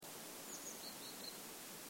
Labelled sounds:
Great Tit (Parus major)
- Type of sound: call
- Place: bos achter dorp, Vlieland, Netherlands
- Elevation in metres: 0
- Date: 2010-10-03